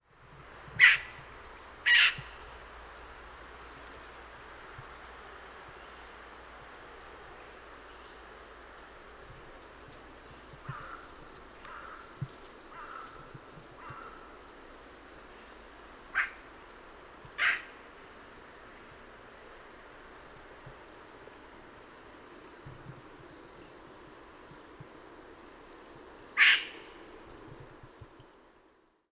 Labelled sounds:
Eurasian Jay (Garrulus glandarius)
- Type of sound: call
- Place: Oxsta, Sundsvall, Västernorrlands län, Sweden
- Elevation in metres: 20
- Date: 2021-08-06 06:00
- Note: one individual passing by flying from treetop to treetop